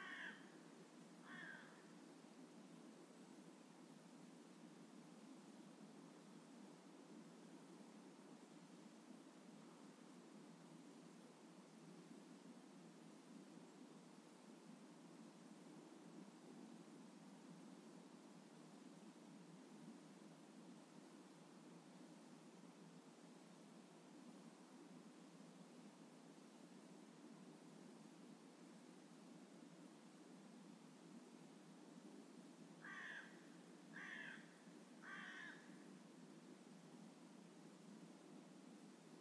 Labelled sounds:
Carrion Crow (Corvus corone)